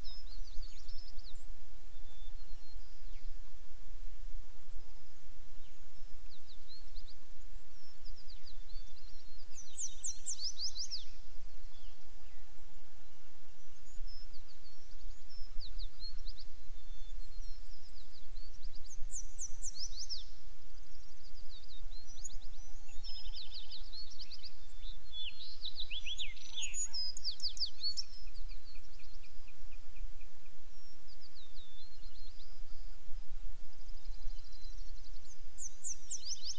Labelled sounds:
American Yellow Warbler (Setophaga aestiva)
- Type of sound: song